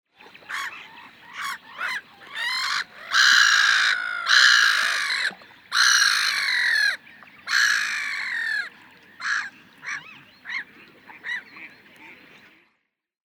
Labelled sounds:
Black-headed Gull (Chroicocephalus ridibundus)
- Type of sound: song
- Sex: female, male
- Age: adult
- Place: Gmina Urszulin, Powiat włodawski, lubelskie, Poland
- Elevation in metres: 170
- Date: 2020-05-01 10:30